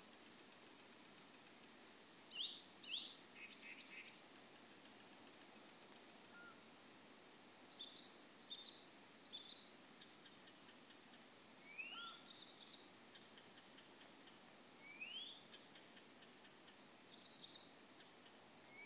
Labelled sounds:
Blyth's Reed Warbler (Acrocephalus dumetorum)
- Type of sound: song